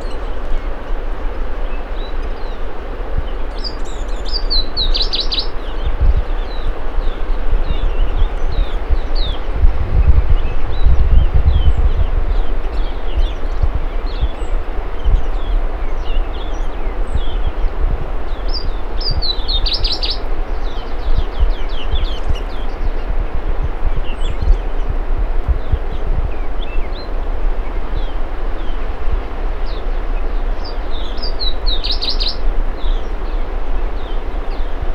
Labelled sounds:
Barratt's Warbler (Bradypterus barratti)
- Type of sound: call